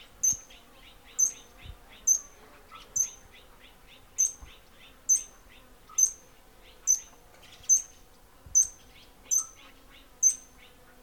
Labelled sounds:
Blue-throated Mountaingem (Lampornis clemenciae)
- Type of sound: song